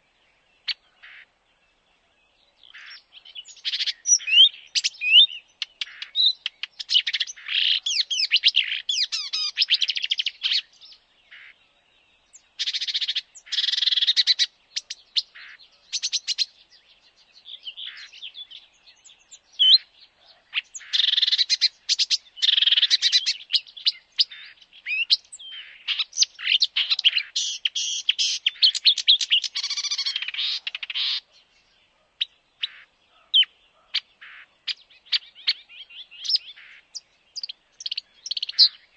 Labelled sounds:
Marsh Warbler (Acrocephalus palustris)